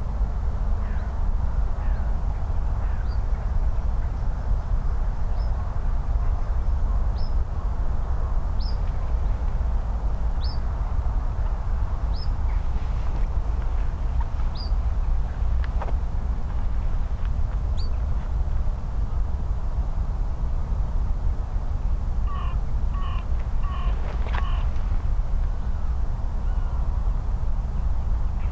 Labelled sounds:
Common Chiffchaff (Phylloscopus collybita)
- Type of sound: call